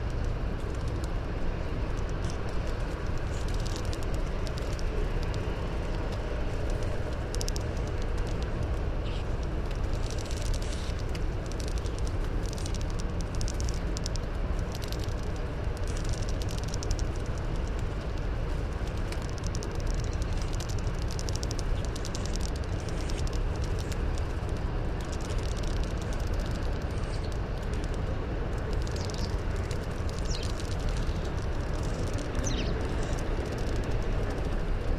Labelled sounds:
White Wagtail (Motacilla alba)
- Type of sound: call